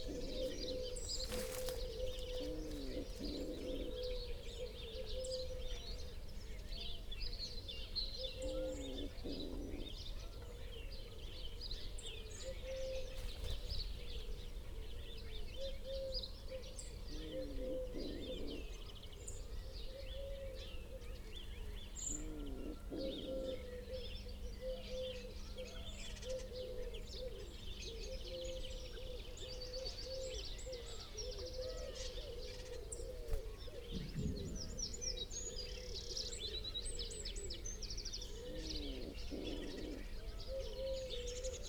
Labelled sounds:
Common Wood Pigeon (Columba palumbus)